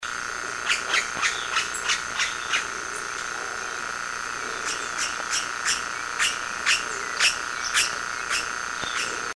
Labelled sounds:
Red-rumped Cacique (Cacicus haemorrhous)
- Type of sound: song
- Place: Miracatu, Sao Paulo State, Brazil
- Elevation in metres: 40